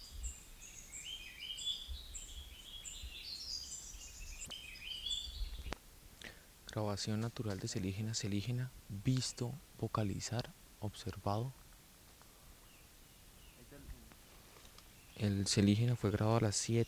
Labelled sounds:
Bronzy Inca (Coeligena coeligena)
- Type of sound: song